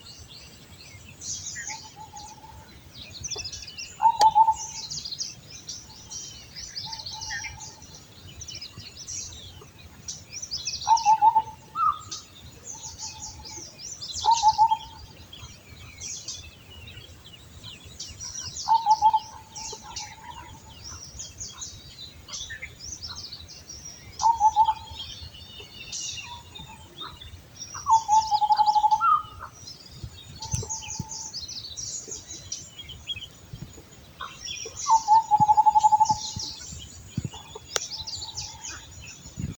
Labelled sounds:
Indian Scimitar Babbler (Pomatorhinus horsfieldii)
- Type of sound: call